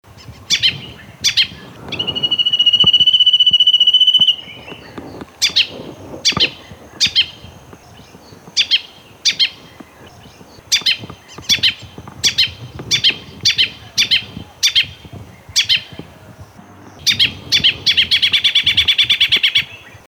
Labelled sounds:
Trilling Cisticola (Cisticola woosnami)
- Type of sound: call, song
- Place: Maasai Education Centre, Narok County, Kenya
- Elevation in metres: 1900
- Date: 2017-03-23 17:30